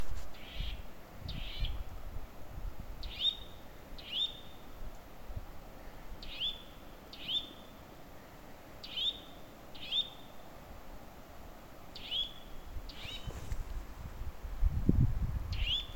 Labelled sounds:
Eurasian Nuthatch (Sitta europaea)
- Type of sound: call
- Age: adult
- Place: Guardiaregia, Province of Campobasso, Molise, Italy
- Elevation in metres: 1200
- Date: 2022-12-06 12:30